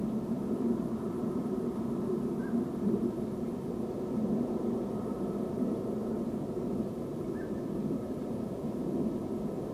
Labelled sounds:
Little Bittern (Ixobrychus minutus)
- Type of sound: nocturnal flight call
- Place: Maubeuge, Nord, Hauts-de-France, France
- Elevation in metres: 150
- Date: 2021-09-14 00:10